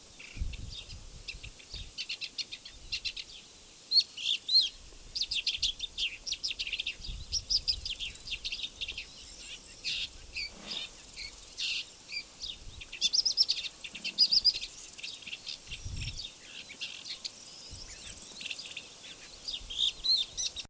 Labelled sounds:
Woodchat Shrike (Lanius senator)
- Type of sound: song